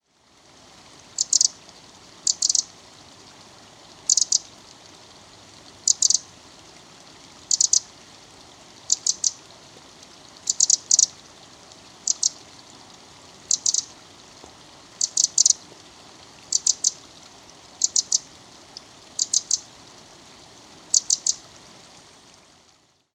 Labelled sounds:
Eurasian Wren (Troglodytes troglodytes)
- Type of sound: call
- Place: Baggböle, Umeå, Västerbottens län, Sweden
- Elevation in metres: 10
- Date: 2020-02-11 12:00